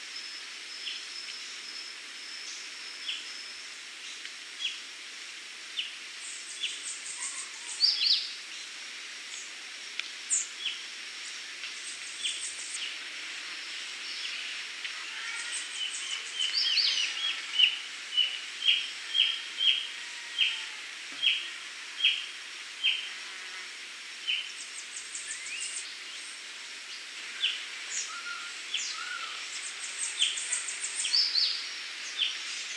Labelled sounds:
Guianan Tyrannulet (Zimmerius acer)
- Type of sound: call